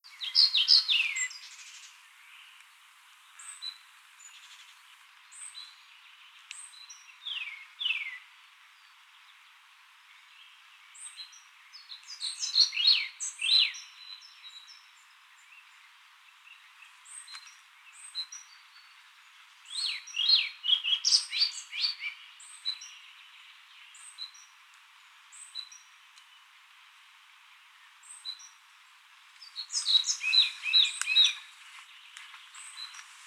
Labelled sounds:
European Pied Flycatcher (Ficedula hypoleuca)
- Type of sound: song, unusual song
- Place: Hohbrechtswald, Schönerlinde, Germany
- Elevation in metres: 60
- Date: 2017-05-26 19:30